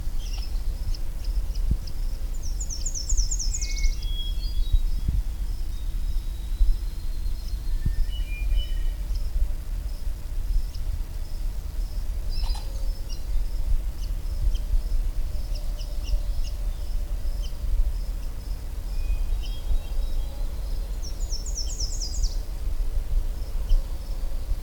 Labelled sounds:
Nashville Warbler (Leiothlypis ruficapilla)
- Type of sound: song
- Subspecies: ruficapilla
- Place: Michigan, Wagner Lake, United States
- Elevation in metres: 300
- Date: 2008-06-27
- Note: Red Squirrel (Tamiasciurus hudsonicus) in background